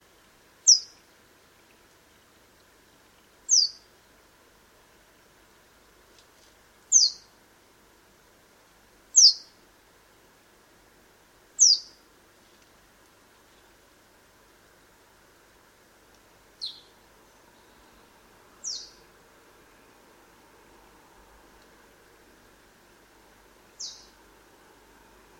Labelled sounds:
Common Reed Bunting (Emberiza schoeniclus)
- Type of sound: call
- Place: Straumsbukta SNI, Norway
- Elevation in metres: 10
- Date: 2013-09-25 05:00
- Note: Birch / Willow shrubbery Zoom H6 Telinga stereo PIP